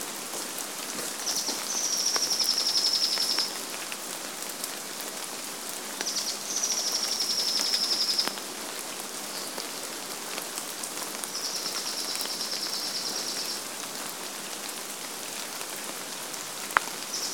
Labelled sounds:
Yellowhead (Mohoua ochrocephala)
- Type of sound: call
- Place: Ulva Island, New Zealand
- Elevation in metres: 50
- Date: 2018-11-16 10:00